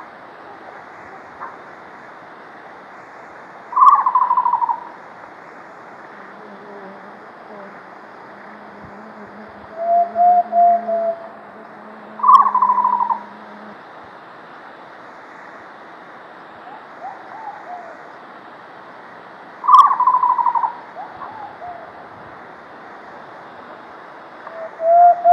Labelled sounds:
Thrush-like Antpitta (Myrmothera campanisona)